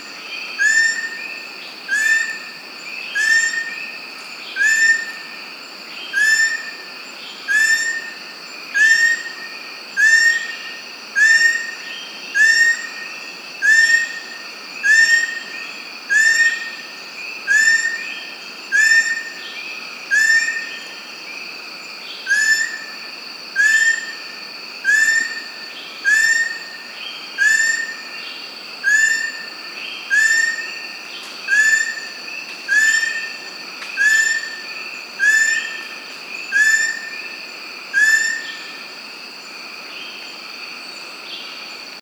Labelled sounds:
Rufous-collared Kingfisher (Actenoides concretus)
- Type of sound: song